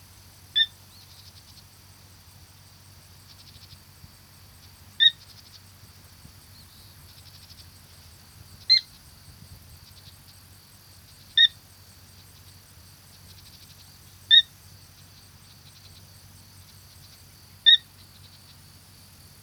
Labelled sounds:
Sora (Porzana carolina)
- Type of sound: call
- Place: Clay Island, Lake Apopka Restoration Area, Lake County, Florida, United States
- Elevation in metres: 20
- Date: 2016-11-11 09:30
- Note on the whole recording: Natural vocalizations; interval between calls was unaltered Recorded using Nokia Lumia 635 with Audio Recorder HiFi app; edited using Audacity: high-pass filter and volume amplification